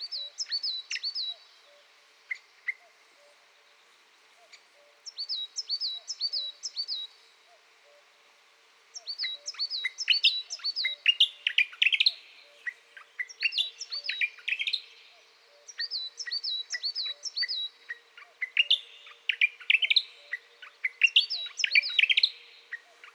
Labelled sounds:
Gray's Grasshopper Warbler (Helopsaltes fasciolatus)
- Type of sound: song